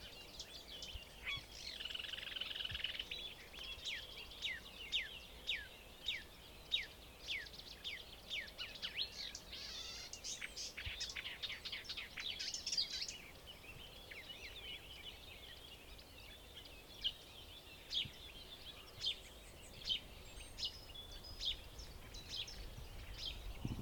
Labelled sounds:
Marsh Warbler (Acrocephalus palustris)
- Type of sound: song